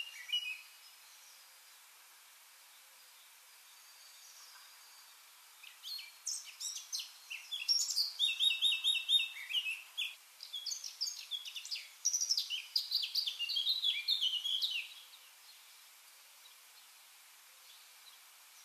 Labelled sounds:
Eurasian Blackcap (Sylvia atricapilla)
- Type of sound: song